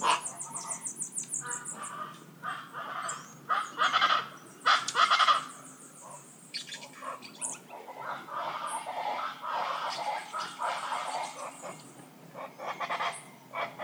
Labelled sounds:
Colombian Chachalaca (Ortalis columbiana)